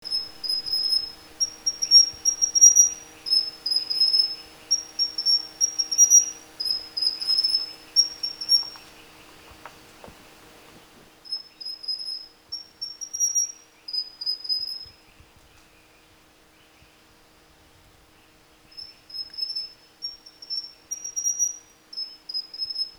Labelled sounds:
Spotted Elachura (Elachura formosa)
- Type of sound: song
- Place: Sanqing Shan, Jiangxi, China
- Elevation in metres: 850
- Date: 2010-10-02 12:30
- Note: [The altitude maybe inaccurate - perhaps 100m higher]